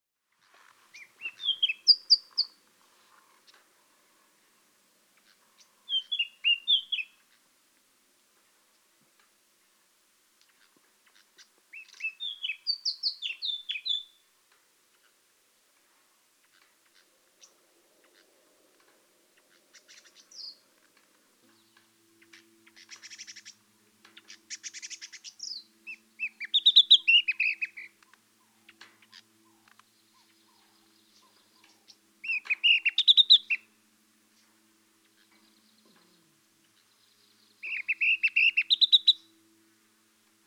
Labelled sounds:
Chestnut-vented Warbler (Curruca subcoerulea)
- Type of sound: song
- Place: Visrivier Oumuur, Northern Cape, South Africa
- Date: 2017-09-21 13:00